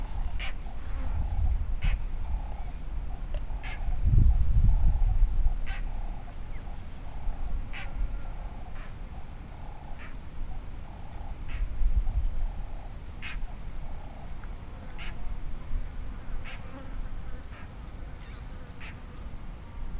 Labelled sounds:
Lilac-breasted Roller (Coracias caudatus)
- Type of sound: call
- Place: Manyoni, Singida, Tanzania
- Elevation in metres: 1400
- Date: 2014-08-30 18:00
- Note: A bird in cruising flight over territory. Territorial call?